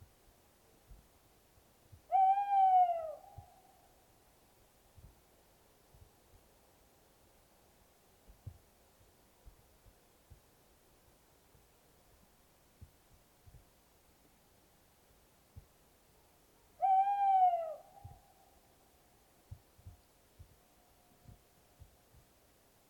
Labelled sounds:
Tawny Owl (Strix aluco)
- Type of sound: song
- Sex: male
- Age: adult
- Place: Romorantin-Lanthenay, Loir-et-Cher, Centre-Val de Loire, France
- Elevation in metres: 100
- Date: 2021-02-10 23:45